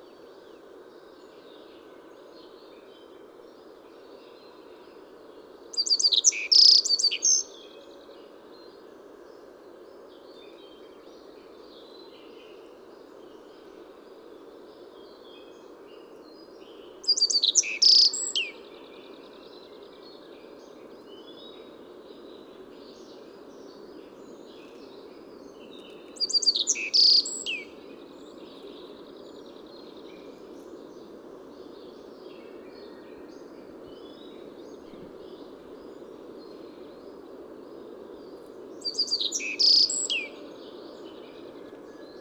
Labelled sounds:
Black-faced Bunting (Emberiza spodocephala)
- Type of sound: song